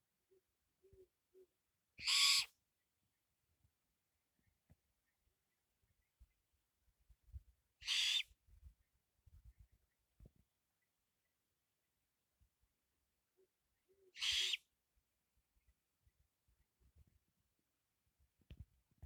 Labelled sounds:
Great Horned Owl (Bubo virginianus)
- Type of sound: call